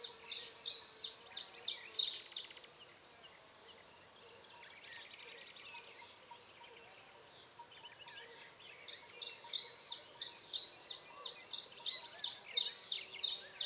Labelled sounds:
Common Chiffchaff (Phylloscopus collybita)
- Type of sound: song